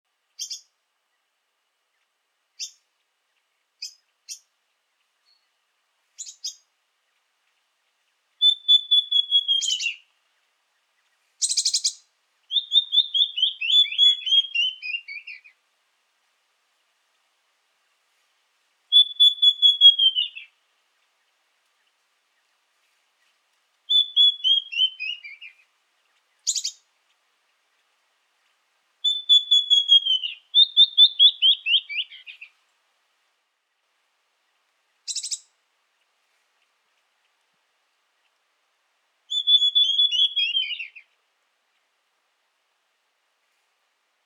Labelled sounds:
Southern Chestnut-tailed Antbird (Sciaphylax hemimelaena)
- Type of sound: call, duet, song
- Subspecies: hemimelaena
- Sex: female, male
- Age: adult
- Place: Sadiri Lodge, Bolivia
- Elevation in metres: 900
- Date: 2023-11-02 14:58
- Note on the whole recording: at least three, perhaps four birds, interactions on or near the ground; at least one female and one male with interscapular patches raised; strong interaction vocalizations, including duets